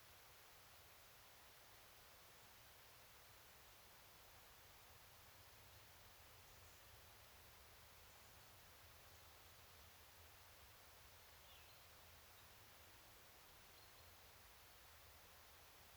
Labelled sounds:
Great Spotted Woodpecker (Dendrocopos major)